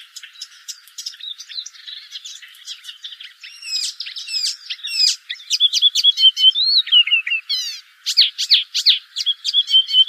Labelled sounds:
Icterine Warbler (Hippolais icterina)
- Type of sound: song